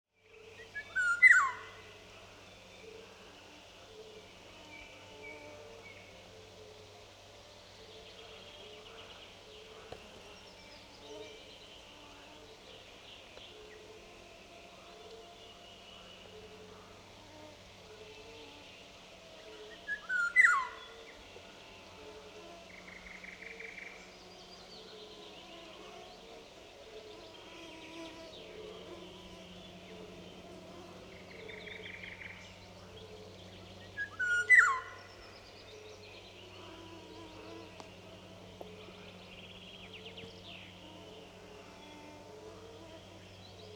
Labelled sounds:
Eurasian Golden Oriole (Oriolus oriolus)
- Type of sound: song
- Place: Svalovychi, Lyubeshivs'kyi district, Volyn Oblast, Ukraine
- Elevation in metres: 140
- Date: 2023-05-15 20:15